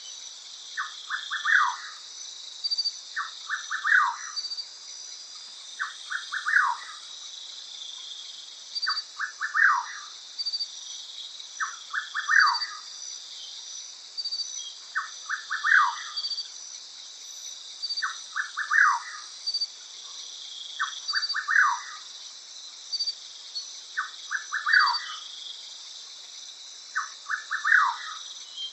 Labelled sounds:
Rufous Nightjar (Antrostomus rufus)
- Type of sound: song
- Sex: male
- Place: Mine Espérance, site de Sud-Beïman, French Guiana
- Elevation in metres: 50
- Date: 2023-04-06 22:00
- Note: A first for French Guiana